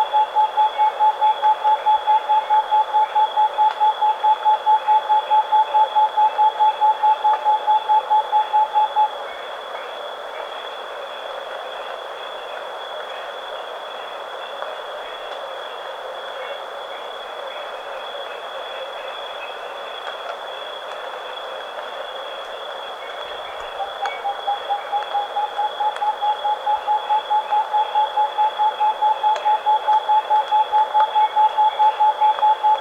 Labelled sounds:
Rufescent Screech Owl (Megascops ingens)
- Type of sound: song